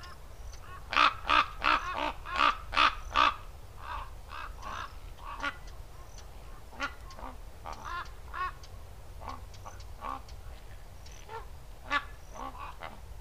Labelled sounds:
Northern Raven (Corvus corax)